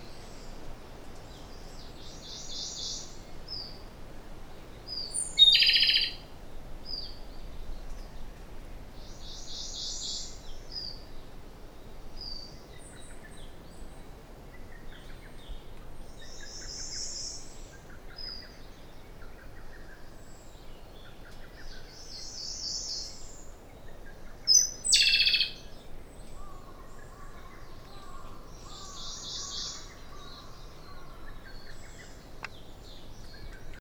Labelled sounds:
Japanese Robin (Larvivora akahige)
- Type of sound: song